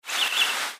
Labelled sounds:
White-shouldered Starling (Sturnia sinensis)
- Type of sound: call
- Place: Pratas Island, Taiwan
- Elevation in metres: 1
- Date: 2010-11-07 07:11
- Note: with Sony PCM-M10